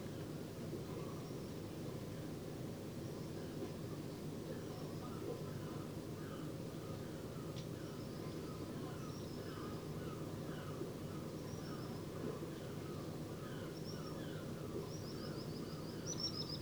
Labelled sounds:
Common Sandpiper (Actitis hypoleucos)
- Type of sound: nocturnal flight call
- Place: Great Britain (near Ulverston), Cumbria, England, United Kingdom
- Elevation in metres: 20
- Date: 2022-08-04 03:04
- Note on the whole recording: At least two birds recorded on parabolic mono over urban area